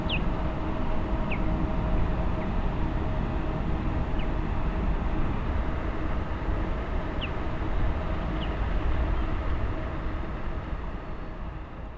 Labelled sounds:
Western Osprey (Pandion haliaetus)
- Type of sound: flight call
- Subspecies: haliaetus
- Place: Emek HaMayanot (near Revaya), Yizrael, North District, Israel
- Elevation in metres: -100
- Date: 2023-01-24 11:30
- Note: Reshafim Res. SE corner of Harod Valley at foot of the Gilboa. One Osprey [possibly two] giving gentle, quiet flight calls as they circled the res. together